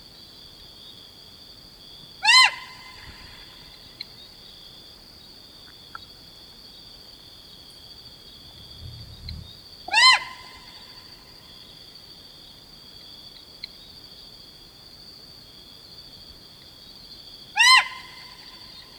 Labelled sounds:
Stygian Owl (Asio stygius)
- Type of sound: call